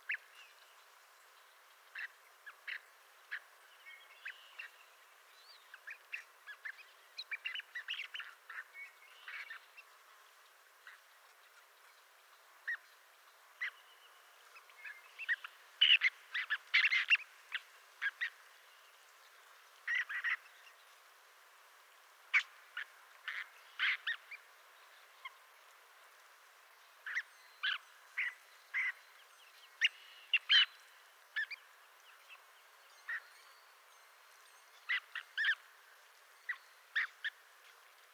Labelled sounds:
Dunlin (Calidris alpina)
- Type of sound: call